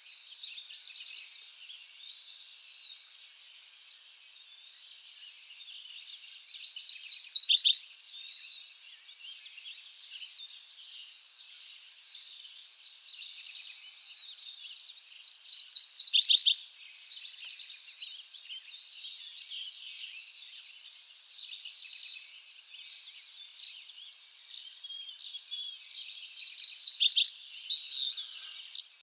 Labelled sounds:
MacGillivray's Warbler (Geothlypis tolmiei)
- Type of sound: song